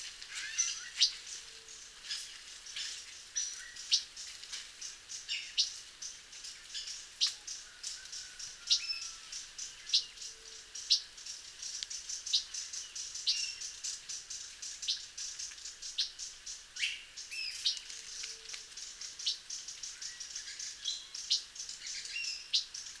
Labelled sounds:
Red-breasted Chat (Granatellus venustus)
- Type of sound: call
- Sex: male
- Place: Oax, Mex, parque Nacional Huatulco, Mexico
- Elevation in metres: 100
- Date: 2024-03-14 17:12